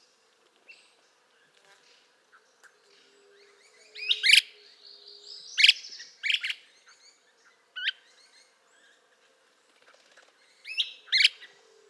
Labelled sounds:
Nutting's Flycatcher (Myiarchus nuttingi)
- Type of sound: call